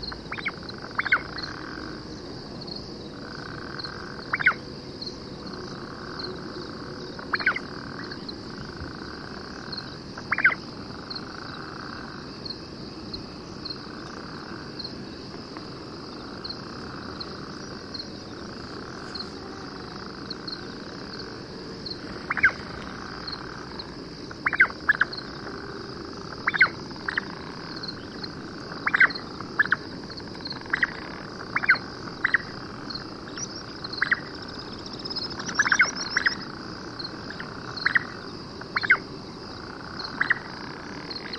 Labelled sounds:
Lichtenstein's Sandgrouse (Pterocles lichtensteinii)